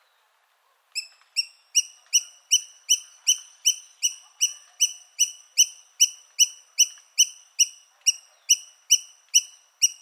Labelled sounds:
Frances's Sparrowhawk (Accipiter francesiae)
- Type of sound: call
- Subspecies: pusillus
- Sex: female
- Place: Pomoni, Anjouan, Comoros
- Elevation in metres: 460
- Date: 2017-10-15 14:00